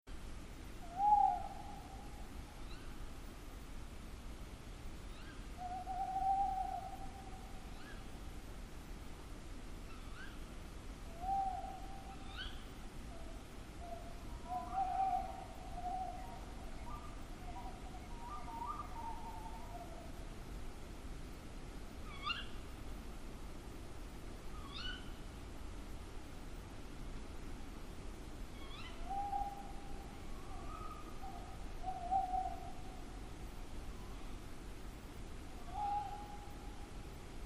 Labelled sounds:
Tawny Owl (Strix aluco)
- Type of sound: call, song
- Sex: female, male
- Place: PR Sidonie; Brumov-Bylnice, Zlín, Zlínský kraj, Czech Republic
- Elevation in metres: 500
- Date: 2019-02-10 06:00
- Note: Old beechwood